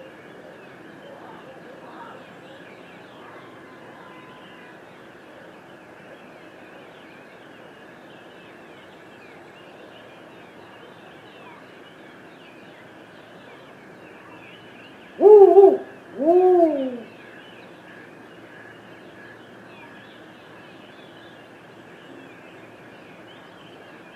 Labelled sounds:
Spotted Eagle-Owl (Bubo africanus)
- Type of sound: call